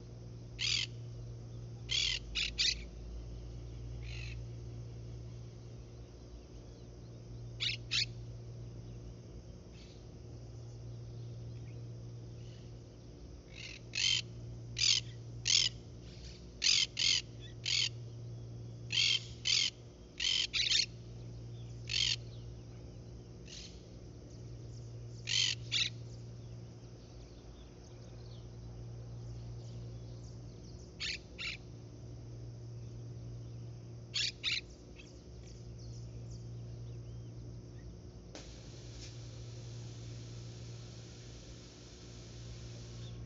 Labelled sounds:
Monk Parakeet (Myiopsitta monachus)
- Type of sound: call, song
- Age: adult
- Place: Campus UFSC, Santa Catarina Island (near Florianópolis), Florianópolis, Santa Catarina, Brazil
- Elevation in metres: 10
- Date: 2021-10-02 08:55
- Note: Four individuals in comunal nest. Parabolic System GM01 and Omnidirecional Mic Boya BY-M1